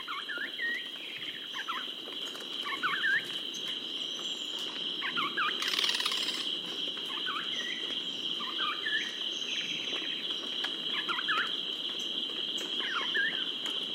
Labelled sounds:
Bicolored Antvireo (Dysithamnus occidentalis)
- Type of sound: call
- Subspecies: occidentalis
- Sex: male
- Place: PNN Tatamá - Cerro Montezuma, Colombia
- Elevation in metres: 1700
- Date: 2017-01-16 07:00
- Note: interaction call between male and female